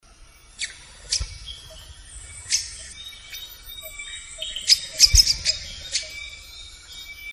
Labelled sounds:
Zamboanga Bulbul (Hypsipetes rufigularis)
- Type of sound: call
- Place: Baluno Station, Zamboanga Watershed, Mindanao, Philippines
- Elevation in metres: 750
- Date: 2010-04-19 17:23